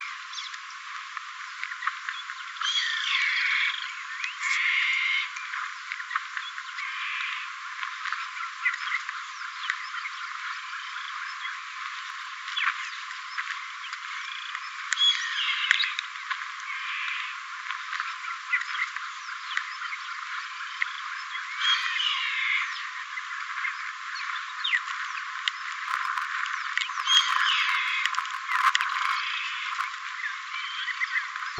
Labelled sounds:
Yellow-headed Caracara (Milvago chimachima)
- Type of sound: call
- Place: Bachaquero, Venezuela
- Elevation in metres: 0
- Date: 2011-03-14 10:30